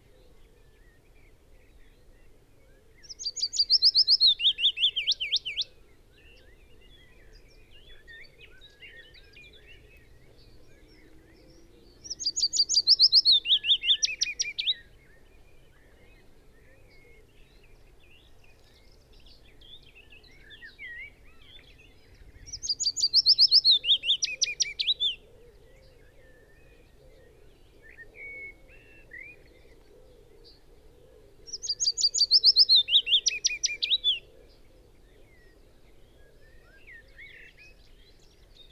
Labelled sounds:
Willow Warbler (Phylloscopus trochilus)
- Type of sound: song